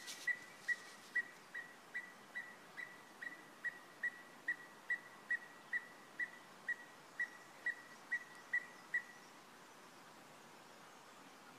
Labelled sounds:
Greater Racket-tailed Drongo (Dicrurus paradiseus)
- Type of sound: call
- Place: Aveda Poppal Wadi, Uttara Kannada, Karnataka, India
- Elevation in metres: 600
- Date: 2015-03-13 06:30
- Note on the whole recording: at least 2 individuals, one fainter than the other; iPhone4, unedited